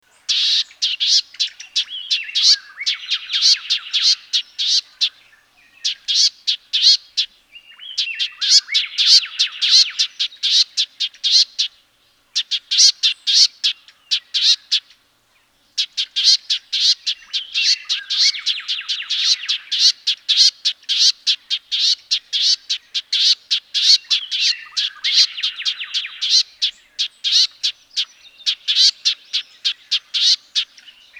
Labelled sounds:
Variable Sunbird (Cinnyris venustus)
- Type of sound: call
- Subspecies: turkanae
- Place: Harenna Forest, Ethiopia
- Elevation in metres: 2100
- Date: 2015-01-02 07:30
- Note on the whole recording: calls from a male bird in response to playback, in brushy growth along a road through primary forest